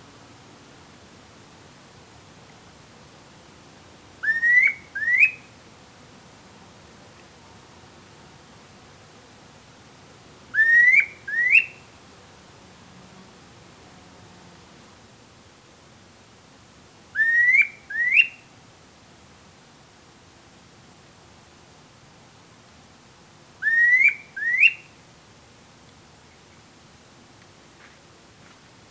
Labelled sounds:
Santa Marta Antpitta (Grallaria bangsi)
- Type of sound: song